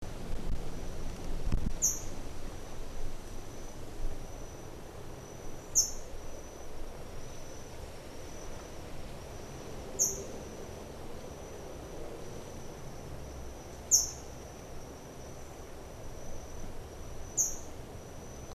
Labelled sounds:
Green-winged Saltator (Saltator similis)
- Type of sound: call
- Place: Arroyo Piraí Miní, Eldorado, Misiones, Argentina
- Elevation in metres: 200
- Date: 2012-07-25